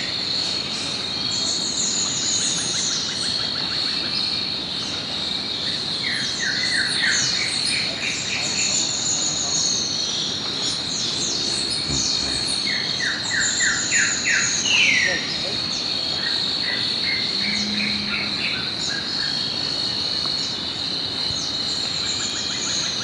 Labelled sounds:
Amazonian Umbrellabird (Cephalopterus ornatus)
- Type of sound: song